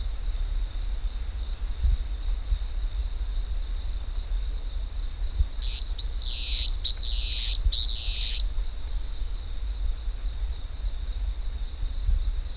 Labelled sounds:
Scaled Antbird (Drymophila squamata)